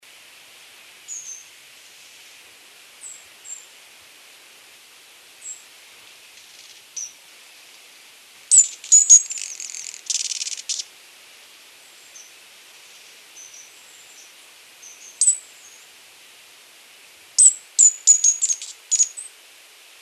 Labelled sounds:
Green-backed Firecrown (Sephanoides sephaniodes)
- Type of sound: call, subsong
- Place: Río Lenca, Parque Nacional Alerce Andino, Llanquihue, Los Lagos, Chile
- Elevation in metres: 150
- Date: 2020-02-27 18:20